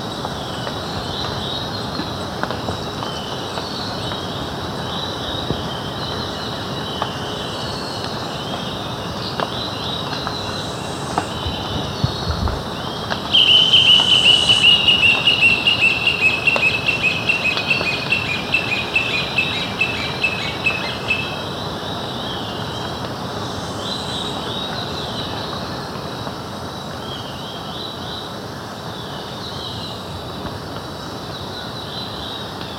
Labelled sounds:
Strong-billed Woodcreeper (Xiphocolaptes promeropirhynchus)
- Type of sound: song